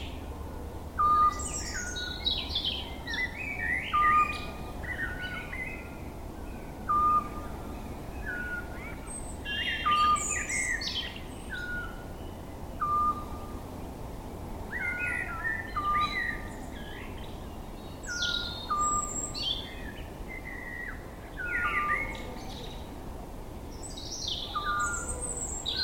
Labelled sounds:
Eurasian Scops Owl (Otus scops)
- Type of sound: song